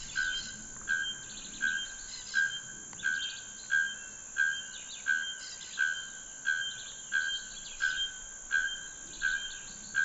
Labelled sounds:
Bare-throated Bellbird (Procnias nudicollis)